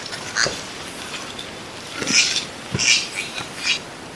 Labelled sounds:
Masked Tityra (Tityra semifasciata)
- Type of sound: song
- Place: Jataí, State of Goiás, Brazil
- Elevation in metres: 600
- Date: 2019-01-22 14:25